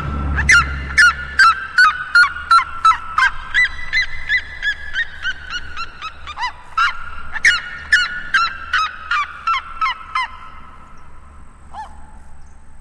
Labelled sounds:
Red-legged Seriema (Cariama cristata)